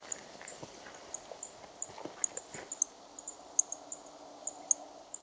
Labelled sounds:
Rustic Bunting (Emberiza rustica)
- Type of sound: call
- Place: Rusksele, Lycksele Municipality, Västerbottens län, Sweden
- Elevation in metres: 220
- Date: 2019-08-21 12:00